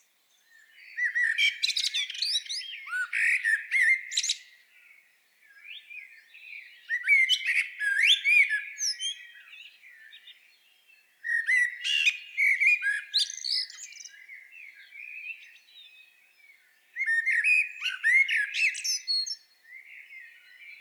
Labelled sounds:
Common Blackbird (Turdus merula)
- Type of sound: dawn song